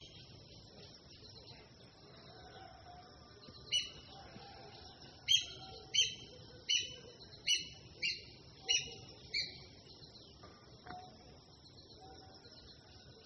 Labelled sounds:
Crowned Hornbill (Lophoceros alboterminatus)
- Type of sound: call, flight call
- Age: adult
- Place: olasiti arusha, Tanzania
- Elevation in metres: 1300
- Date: 2024-03-20 10:35